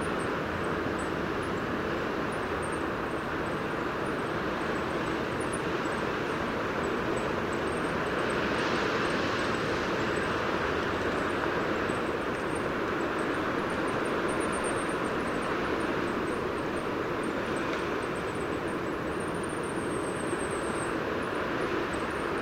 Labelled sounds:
Goldcrest (Regulus regulus)
- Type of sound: call